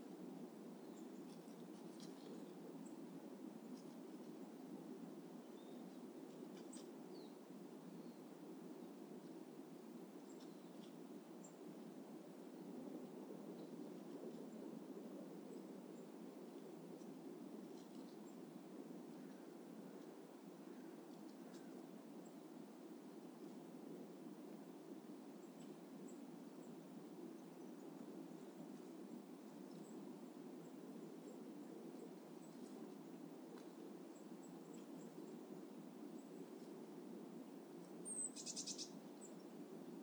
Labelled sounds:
Marsh Tit (Poecile palustris)
- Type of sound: call